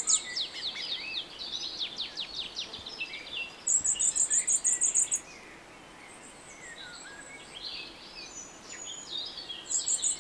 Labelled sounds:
Goldcrest (Regulus regulus)